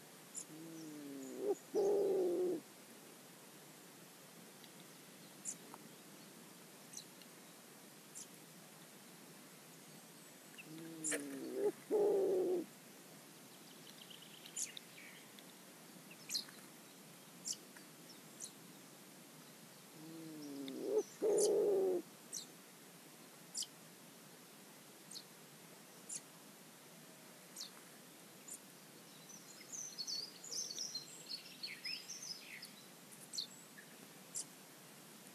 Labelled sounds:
Common Wood Pigeon (Columba palumbus)